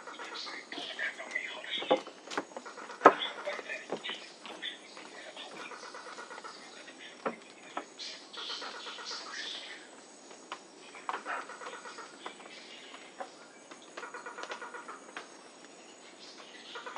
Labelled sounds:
Red-legged Crake (Rallina fasciata)